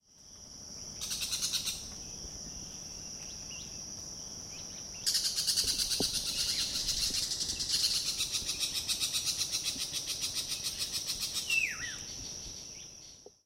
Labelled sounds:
Brown Shrike (Lanius cristatus)
- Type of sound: call
- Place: South Andaman, Andaman and Nicobar Islands, India
- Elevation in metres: 140
- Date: 2016-10-27 06:00